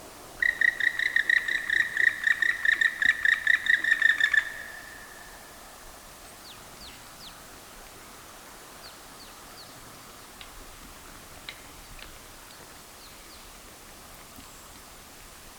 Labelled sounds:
Black Woodpecker (Dryocopus martius)